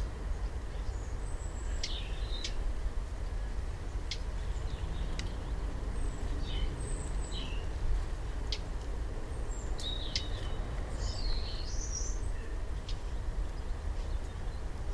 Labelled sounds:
Dusky Warbler (Phylloscopus fuscatus)
- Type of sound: call